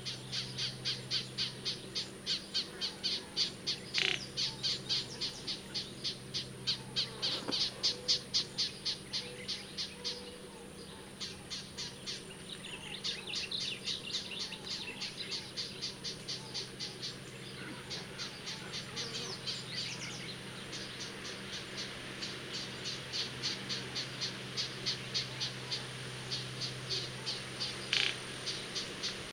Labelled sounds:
Greater Roadrunner (Geococcyx californianus)
- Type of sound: bill rattle